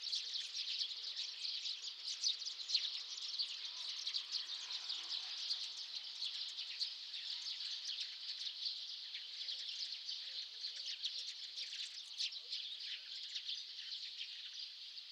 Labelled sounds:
Eurasian Tree Sparrow (Passer montanus)
- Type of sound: call